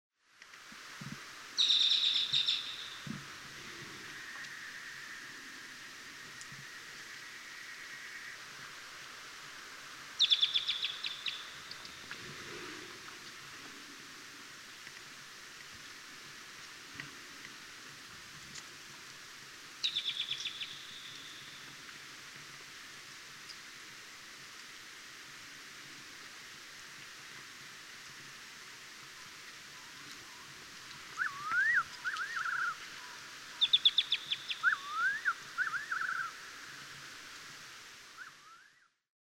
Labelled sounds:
Grey-headed Kingfisher (Halcyon leucocephala)
- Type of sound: call
- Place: Mutinondo Wilderness area, Northern Province, Zambia
- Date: 2016-09-12 04:45
- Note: ID certainty 90%. Call in complete darkness. A migrating bird?